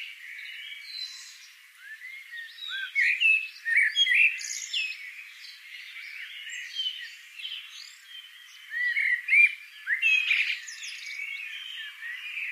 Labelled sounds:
Common Blackbird (Turdus merula)
- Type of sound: song